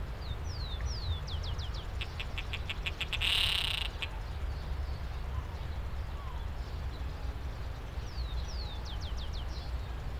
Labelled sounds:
Rufous-tailed Plantcutter (Phytotoma rara)
- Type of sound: song
- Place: El Bolsón, Bariloche, Río Negro, Argentina
- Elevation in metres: 360
- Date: 2019-11-09 11:30